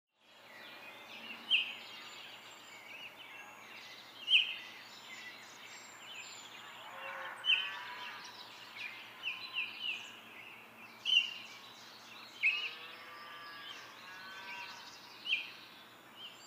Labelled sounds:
Baltimore Oriole (Icterus galbula)
- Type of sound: call
- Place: Newton Hills SP, Lincoln Co., South Dakota, United States
- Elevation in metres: 400
- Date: 2013-05-20 08:03